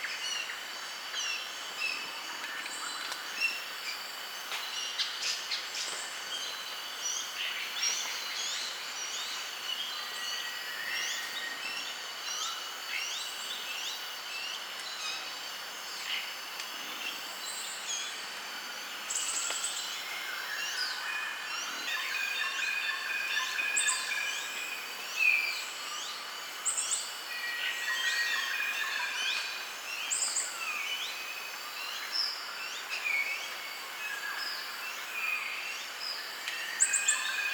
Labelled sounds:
Streaked Bulbul (Ixos malaccensis)
- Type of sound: begging call
- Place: Kubah National Park, waterfall trail, Sarawak, Malaysia
- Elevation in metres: 300
- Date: 2018-06-24 07:00
- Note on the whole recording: Juvenile begging with adults feeding; unknown flowerpecker, probably Yellow-breasted